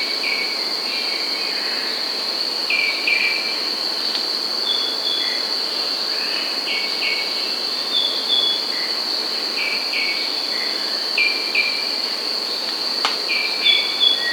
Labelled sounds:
Waller's Starling (Onychognathus walleri)
- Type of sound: call